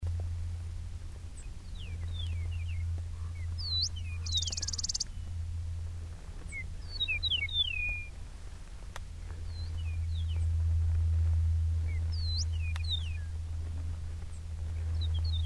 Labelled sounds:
Eastern Meadowlark (Sturnella magna)
- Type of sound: call, song
- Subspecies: lilianae
- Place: San Rafael Grasslands, Santa Cruz County, Arizona, United States
- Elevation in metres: 1500
- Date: 2016-12-28 08:30